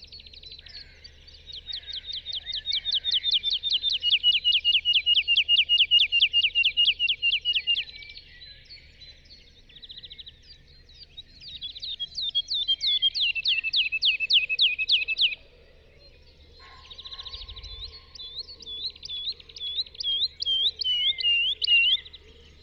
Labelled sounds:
Woodlark (Lullula arborea)
- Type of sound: song